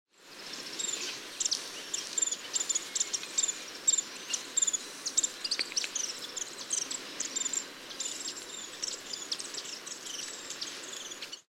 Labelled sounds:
Black-faced Warbler (Abroscopus schisticeps)
- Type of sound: call
- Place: Eagle Nest, Lama camp area, Arrunachal Pradesh, India
- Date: 2018-03-30 10:00